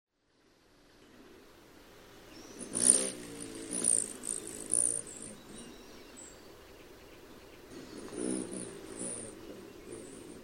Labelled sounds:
Rufous Hummingbird (Selasphorus rufus)
- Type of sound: flight call
- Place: am United States Hart Prairie Preserve, Flagstaff, Arizona, United States
- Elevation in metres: 2560
- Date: 2007-07-16 8:15